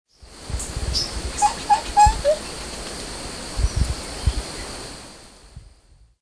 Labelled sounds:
Solitary Cacique (Cacicus solitarius)
- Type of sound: call
- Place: Pantanal Wildlife Center, MT, Brazil
- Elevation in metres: 110
- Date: 2006-07-31